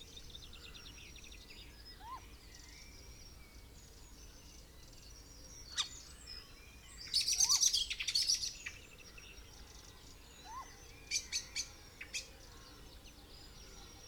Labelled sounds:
Little Owl (Athene noctua)